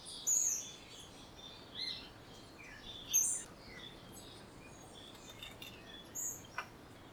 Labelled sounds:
Variegated Flycatcher (Empidonomus varius)
- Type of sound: song
- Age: adult
- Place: São Sebastião, Praia da Juréia São Paulo-SP Brasil, Brazil
- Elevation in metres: 10
- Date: 2022-09-26 7:18
- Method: in the hand